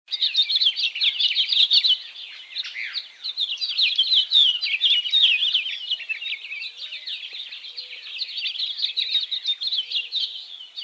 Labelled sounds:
House Finch (Haemorhous mexicanus)
- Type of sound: song
- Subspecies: frontalis
- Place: San Quintin (Estero), Baja California, Mexico
- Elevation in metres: 0
- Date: 2001-06-14 05:30